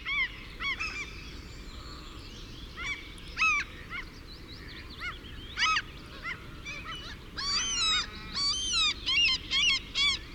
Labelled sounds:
Common Gull (Larus canus)